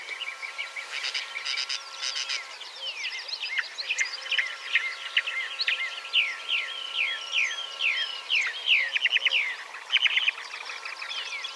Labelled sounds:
Northern Mockingbird (Mimus polyglottos)
- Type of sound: imitation, song
- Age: adult
- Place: Green Valley, Pima County, Arizona, United States
- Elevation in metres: 1200
- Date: 2020-05-09 06:07